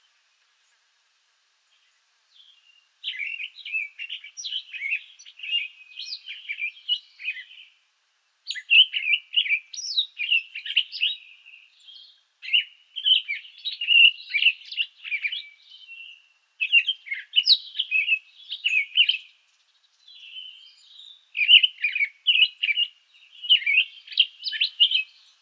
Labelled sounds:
Townsend's Solitaire (Myadestes townsendi)